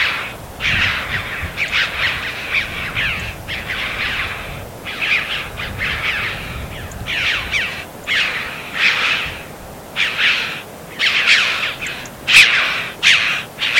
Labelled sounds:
Red-billed Chough (Pyrrhocorax pyrrhocorax)